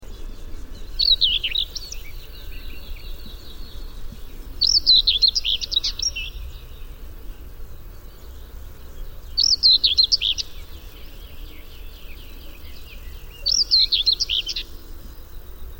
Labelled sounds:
Common Whitethroat (Curruca communis)
- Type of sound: song
- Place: Auroux, Lozère, Occitanie, France
- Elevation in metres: 1100
- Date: 2018-07-16 09:00